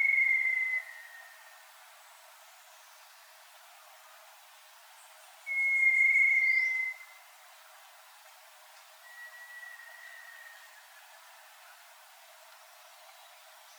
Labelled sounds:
Little Tinamou (Crypturellus soui)
- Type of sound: song